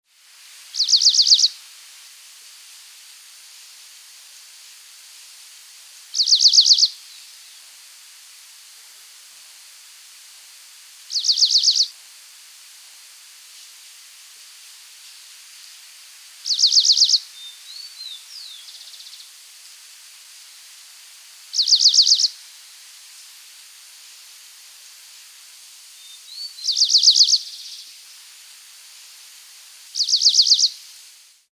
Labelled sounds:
Band-tailed Seedeater (Catamenia analis)
- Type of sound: song
- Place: Argentina Sierra de La Ventana, Tornkist, Buenos Aires, Argentina